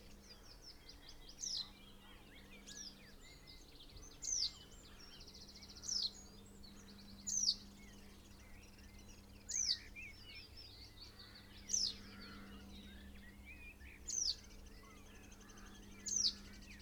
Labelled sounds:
Western Yellow Wagtail (Motacilla flava)